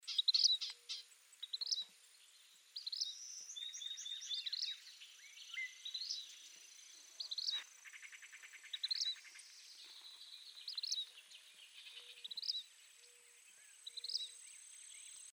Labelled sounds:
Vermilion Flycatcher (Pyrocephalus obscurus)
- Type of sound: flight song
- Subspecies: flammeus
- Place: San Bernardino National Wildlife Refuge, Cochise County, Arizona, United States
- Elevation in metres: 1100
- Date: 2015-05-10 07:59